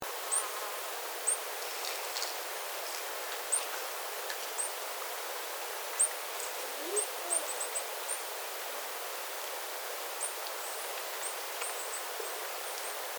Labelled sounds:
Blue-and-black Tanager (Tangara vassorii)
- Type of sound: call
- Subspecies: vassorii
- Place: RNA Loro Orejiamarillo, Jardín, Antioquia, Colombia
- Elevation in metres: 2800
- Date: 2008-07-28 12:00